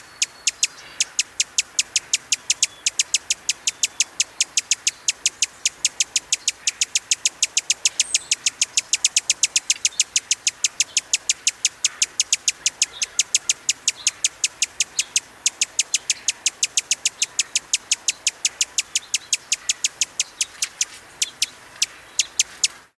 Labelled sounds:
Allen's Hummingbird (Selasphorus sasin)
- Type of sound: call